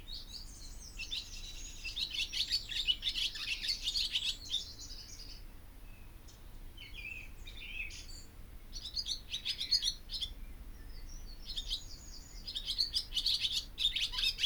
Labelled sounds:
Barn Swallow (Hirundo rustica)
- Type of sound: song